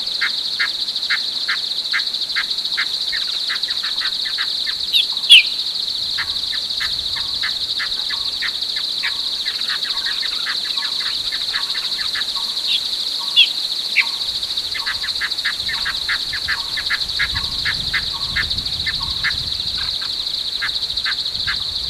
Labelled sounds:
Tanzanian Illadopsis (Illadopsis distans)